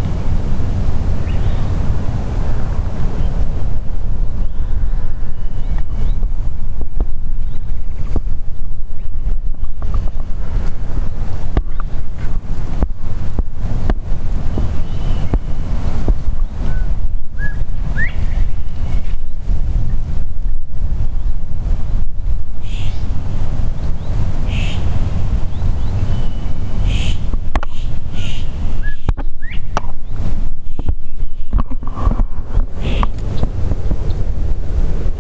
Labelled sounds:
Northern Bobwhite (Colinus virginianus)
- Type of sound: song